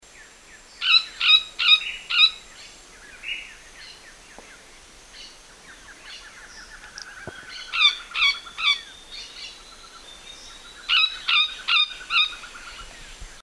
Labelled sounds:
Sulphur-bellied Tyrant-Manakin (Neopelma sulphureiventer)
- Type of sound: song
- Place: Piso Firme, San Ignacio, José Miguel de Velasco, Departamento de Santa Cruz, Bolivia
- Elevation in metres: 170
- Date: 2019-12-19 08:25